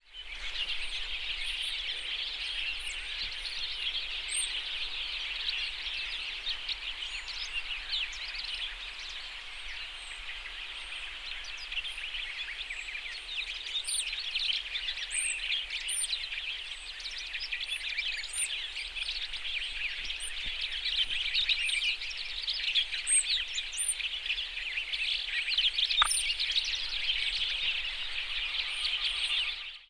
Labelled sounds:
Cassin's Finch (Haemorhous cassinii)
- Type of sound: song, subsong
- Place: Bryce Canyon City, Garfield County, Utah, United States
- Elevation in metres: 2400
- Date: 2024-04-15 08:08